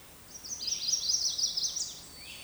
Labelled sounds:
Chestnut-sided Warbler (Setophaga pensylvanica)
- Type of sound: song
- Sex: male
- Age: adult
- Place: Marais Des Carouges, Amherst, Les Laurentides, Quebec, Canada
- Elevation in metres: 280
- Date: 2023-07-05 07:50
- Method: in the hand